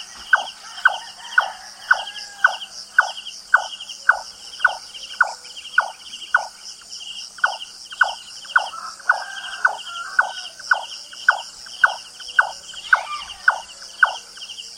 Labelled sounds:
Large-tailed Nightjar (Caprimulgus macrurus)
- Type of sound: song